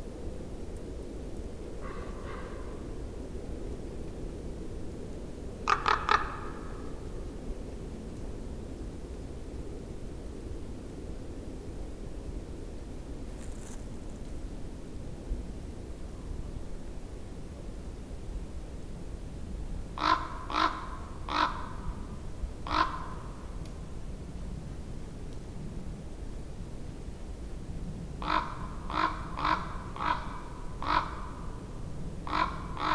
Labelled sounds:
Northern Raven (Corvus corax)